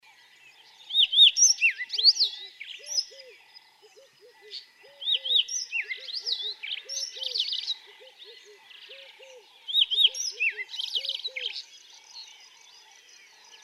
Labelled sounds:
Streaky-headed Seedeater (Crithagra gularis)
- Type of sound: song
- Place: South of Swellendam, Western Cape, South Africa
- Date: 2017-09-27 07:00